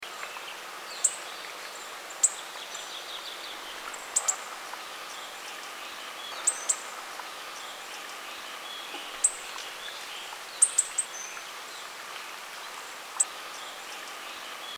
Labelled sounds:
Red-headed Tanager (Piranga erythrocephala)
- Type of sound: call
- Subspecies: erythrocephala
- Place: Oaxaca:Carretera 175/Puerto Angel-Oaxaca--Km158, Mexico
- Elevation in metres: 2300
- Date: 2015-03-28 11:49